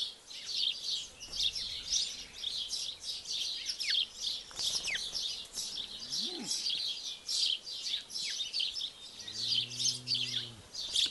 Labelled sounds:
House Sparrow (Passer domesticus)